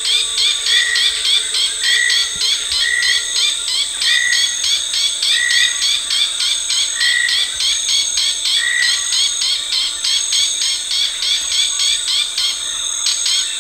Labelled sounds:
Olive Sunbird (Cyanomitra olivacea)
- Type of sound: call